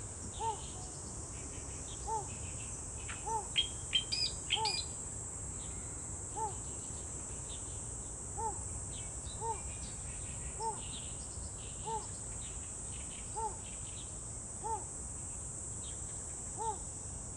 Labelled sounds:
Yellow Bittern (Ixobrychus sinensis)
- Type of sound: song